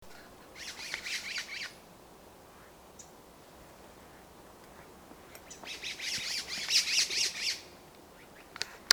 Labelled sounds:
Black-throated Jay (Cyanolyca pumilo)
- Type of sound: call, song
- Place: Carretera al Nor-oeste de Rancho Ebenezer, Departamento de Francisco Morazán, Honduras
- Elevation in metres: 1700
- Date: 2018-03-17 10:30